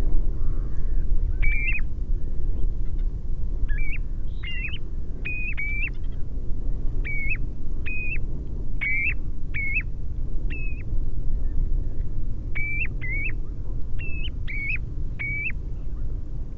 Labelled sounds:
Common Ringed Plover (Charadrius hiaticula)
- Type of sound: flight call